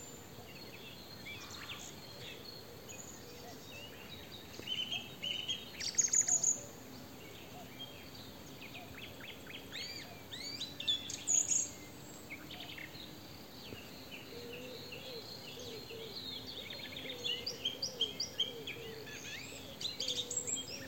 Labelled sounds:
Song Thrush (Turdus philomelos)
- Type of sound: song